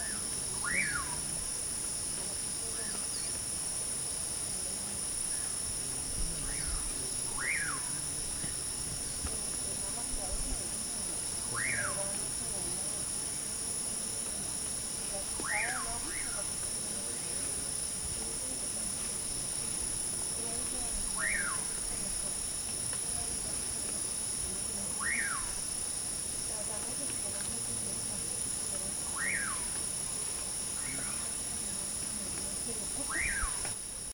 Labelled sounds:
Pauraque (Nyctidromus albicollis)
- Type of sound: song